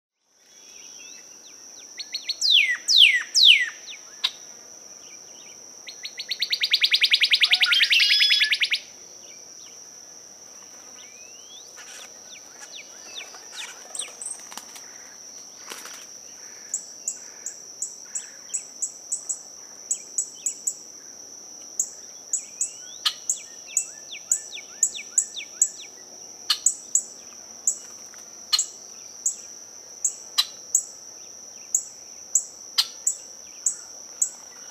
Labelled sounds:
Northern Cardinal (Cardinalis cardinalis)
- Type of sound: call, song
- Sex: male
- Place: Sugarloaf Key, Monroe County, Florida, United States
- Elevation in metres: 0
- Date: 2014-05-23 07:37
- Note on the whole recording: a male Northern Cardinal was happily singing on wire above mangroves, then a Red-winged Blackbird sings and attacks the Northern Cardinal, the Northern Cardinal called nearby on wire for a while and then flew into the mangroves